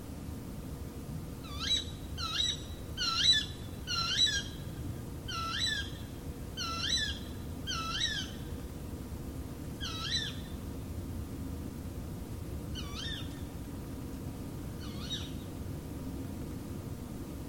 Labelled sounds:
Tawny Owl (Strix aluco)
- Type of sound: call
- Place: Fléron, Liège, Wallonie, Belgium
- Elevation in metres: 200
- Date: 2021-07-27 01:00